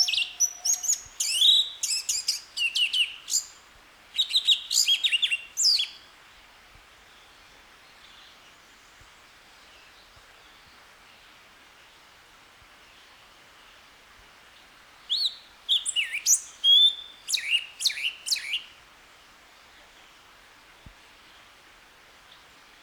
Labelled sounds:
Yellow-legged Thrush (Turdus flavipes)
- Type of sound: song